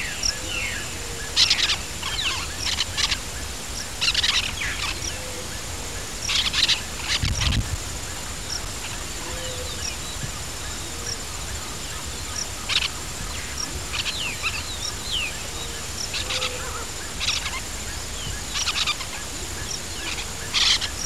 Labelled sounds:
Brown-throated Parakeet (Eupsittula pertinax)